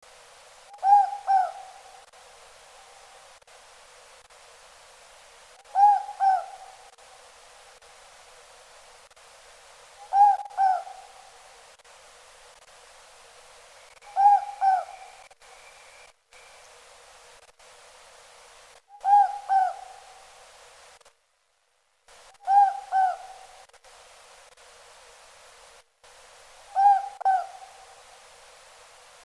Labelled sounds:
Morepork (Ninox novaeseelandiae)
- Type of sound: song
- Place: Pakihi, Okarito, New Zealand
- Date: 2004-12-22